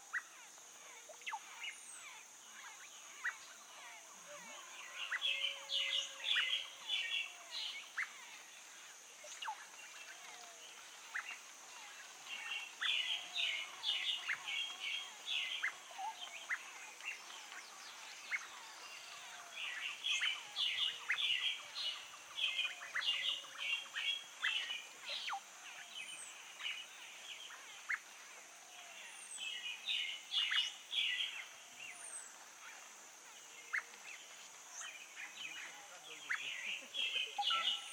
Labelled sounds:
Black-billed Thrush (Turdus ignobilis)